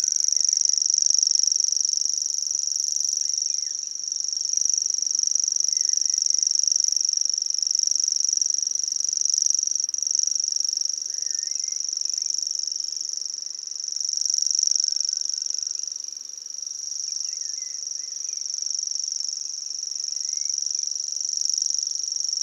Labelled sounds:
Common Grasshopper Warbler (Locustella naevia)
- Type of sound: song